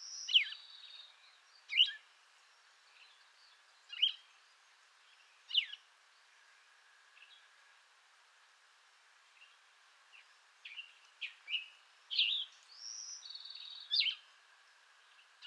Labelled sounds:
Plumbeous Vireo (Vireo plumbeus)